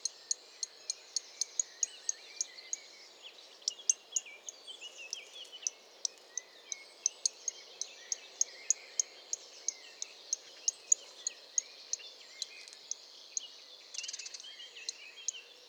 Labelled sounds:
Common Grasshopper Warbler (Locustella naevia)